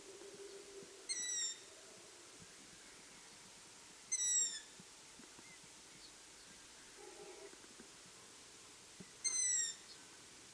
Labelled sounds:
Long-eared Owl (Asio otus)
- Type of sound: begging call
- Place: Saint-Lucien, Eure-et-Loir, Centre-Val de Loire, France
- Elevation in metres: 130
- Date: 2021-04-19 21:30